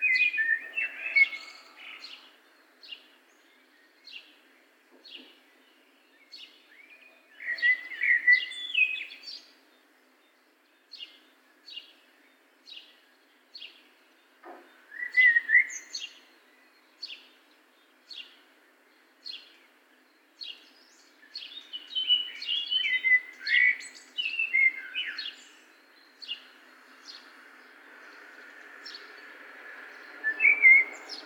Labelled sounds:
Common Blackbird (Turdus merula)
- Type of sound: song